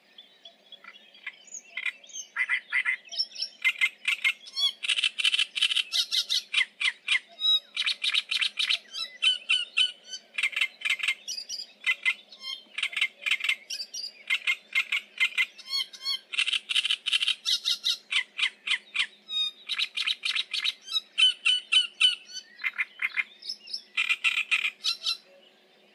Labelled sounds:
Great Reed Warbler (Acrocephalus arundinaceus)
- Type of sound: song
- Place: Oder-Spree (near Spreenhagen), Brandenburg, Germany
- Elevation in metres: 40
- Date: 2020-05-10 04:52